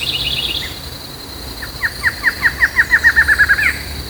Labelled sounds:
Barred Antshrike (Thamnophilus doliatus)
- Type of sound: song
- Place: Iguazú, Misiónes, Argentina
- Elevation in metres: 280
- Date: 2018-07-23 09:00